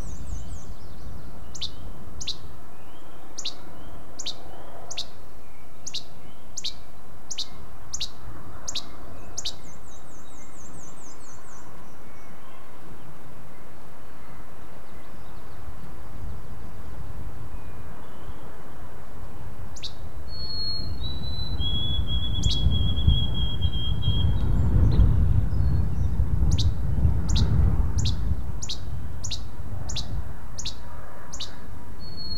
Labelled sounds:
Least Flycatcher (Empidonax minimus)